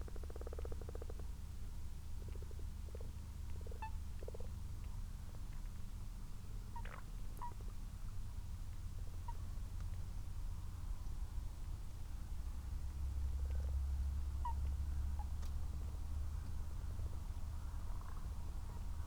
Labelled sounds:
Common Frog (Rana temporaria)
- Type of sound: advertisement call